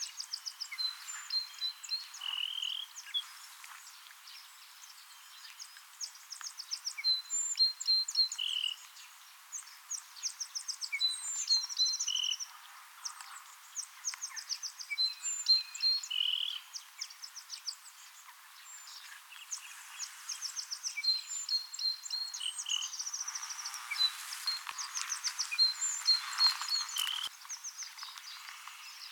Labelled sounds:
Song Sparrow (Melospiza melodia)
- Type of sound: song
- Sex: male
- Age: adult
- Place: Nieuw Namen, Hulst, Zeeland, Netherlands
- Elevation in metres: 0
- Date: 2022-03-01 11:15